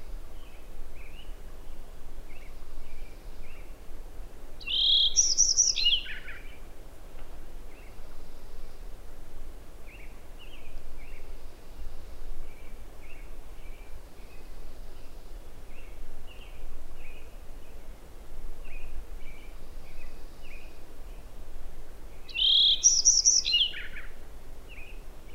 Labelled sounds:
Lincoln's Sparrow (Melospiza lincolnii)
- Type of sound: song